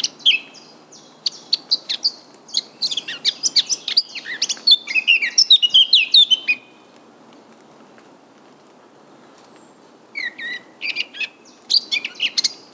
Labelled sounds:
Eurasian Blackcap (Sylvia atricapilla)
- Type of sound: song